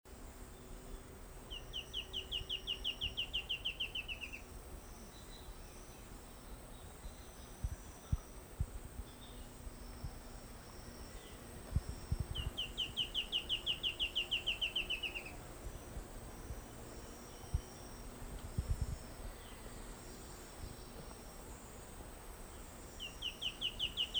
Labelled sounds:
Moustached Antwren (Myrmotherula ignota)
- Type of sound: call, song
- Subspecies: ignota
- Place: 30km SE San Lorenzo, Esmeraldas, Ecuador
- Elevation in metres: 120
- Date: 1997-07-26 09:50
- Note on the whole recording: Pair duet from birds about 7-10m up along secondary forest edge. Response to playback (recording from Panama). Both members of this pair were collected (MECN)